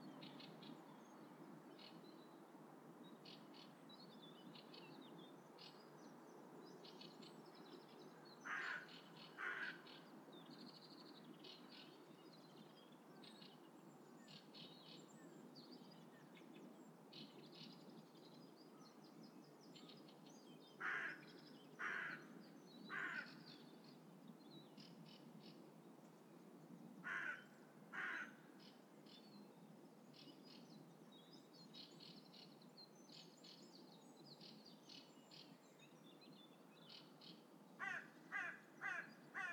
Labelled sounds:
Carrion Crow (Corvus corone)
- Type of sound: call, flight call
- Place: Bobingen / Schwettinger -in Bayern, Germany
- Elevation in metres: 516
- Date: 2022-03-06